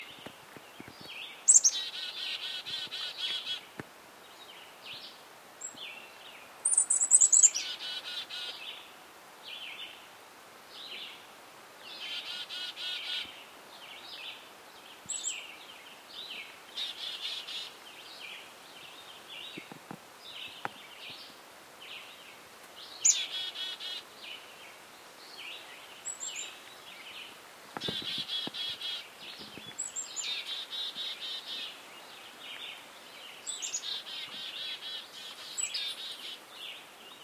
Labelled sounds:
Black-capped Chickadee (Poecile atricapillus)
- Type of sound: song
- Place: Algonquin Highlands, Haliburton County, Ontario, Canada
- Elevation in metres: 380
- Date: 2015-07-15 15:30
- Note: Came in to pishing along skidoo trail. Deciduous succession forest